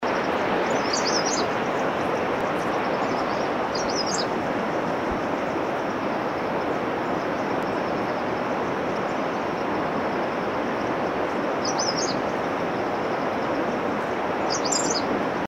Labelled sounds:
Grey-hooded Warbler (Phylloscopus xanthoschistos)
- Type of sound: call
- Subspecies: jerdoni
- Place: Wangdue Valley, Bhutan
- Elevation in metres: 1800
- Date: 2012-11-08 11:30
- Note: Short song phrase, filtered for river noise